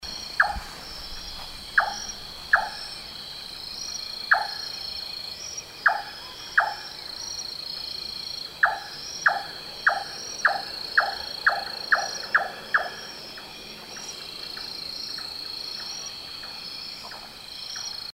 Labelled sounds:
Large-tailed Nightjar (Caprimulgus macrurus)
- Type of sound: song
- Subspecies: bimaculatus
- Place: Samarn Bird Camp, Phetchaburi, Thailand
- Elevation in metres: 250
- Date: 2012-01-24
- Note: Getting rapid towards the end. Started singing about half an hour before twilight